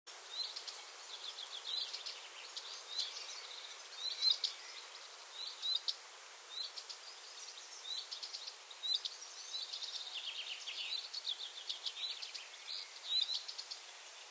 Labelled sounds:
Common Redstart (Phoenicurus phoenicurus)
- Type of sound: begging call, call
- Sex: female, male
- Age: juvenile
- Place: dehesa san francisco, santa olalla del cala, huelva, andalucía, Spain
- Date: 2016-05-21